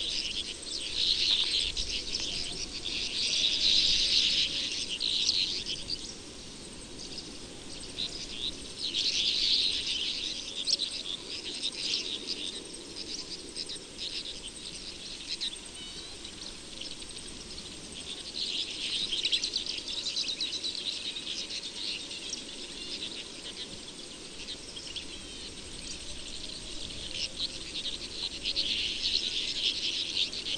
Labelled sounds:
Preuss's Cliff Swallow (Petrochelidon preussi)
- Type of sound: call